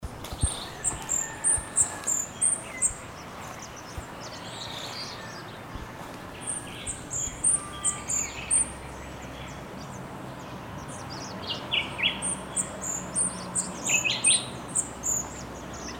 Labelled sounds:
Puerto Rican Spindalis (Spindalis portoricensis)
- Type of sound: song
- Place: Hacienda Juanita's, W of Maricao, Puerto Rico
- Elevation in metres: 500
- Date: 2009-04-02 7:10
- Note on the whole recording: Natural song at edge of courtyard of lodge